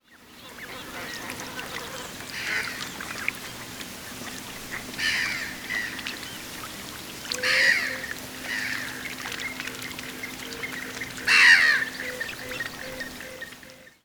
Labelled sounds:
Black-headed Gull (Chroicocephalus ridibundus)
- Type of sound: flight call
- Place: Marjal dels Moros (Sagunt), Valencia, Comunidad Valenciana, Spain
- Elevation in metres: 0
- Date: 2020-06-23 09:24